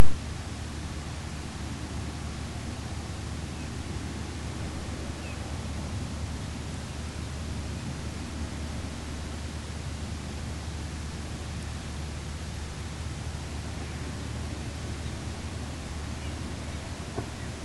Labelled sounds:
Ruddy Turnstone (Arenaria interpres)
- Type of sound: nocturnal flight call
- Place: Tory Island, County Donegal, County Donegal, Ireland
- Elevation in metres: 10
- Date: 2021-09-04 03:00